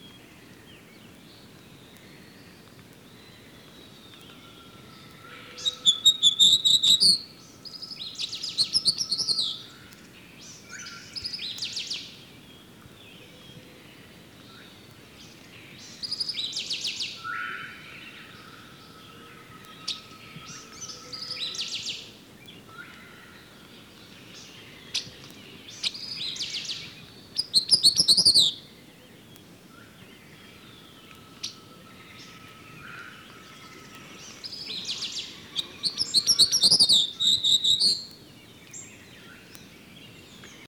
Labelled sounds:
Grey-and-gold Warbler (Myiothlypis fraseri)
- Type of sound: duet